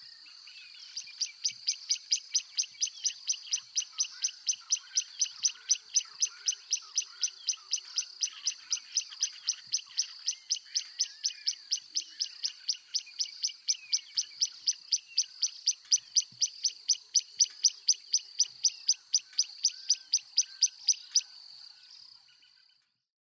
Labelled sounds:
Tawny-flanked Prinia (Prinia subflava)
- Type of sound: song